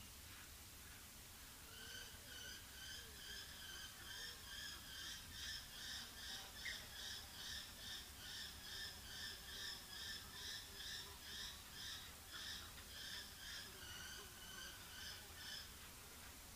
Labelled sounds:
Common Kestrel (Falco tinnunculus)